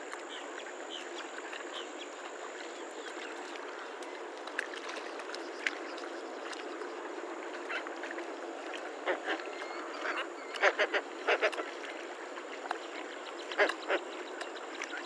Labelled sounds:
Roseate Spoonbill (Platalea ajaja)
- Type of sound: call